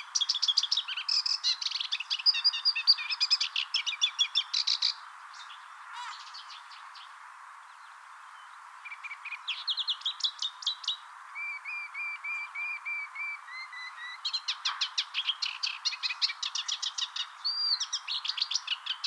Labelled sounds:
Moustached Warbler (Acrocephalus melanopogon)
- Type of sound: song